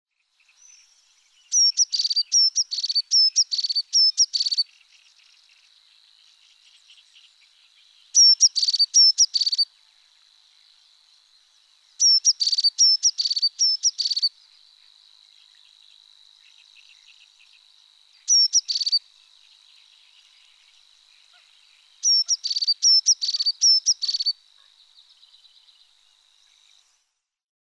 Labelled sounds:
Azure Tit (Cyanistes cyanus)
- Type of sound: song
- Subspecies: cyanus
- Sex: male
- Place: Volyns'ka oblast, Ukraine
- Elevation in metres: 170
- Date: 2019-04-27 06:00